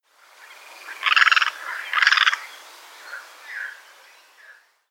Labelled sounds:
Great Egret (Ardea alba)
- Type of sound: alarm call
- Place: Valkenswaard, Valkenswaard, Noord-Brabant, Netherlands
- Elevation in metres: 20
- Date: 2018-04-21 13:30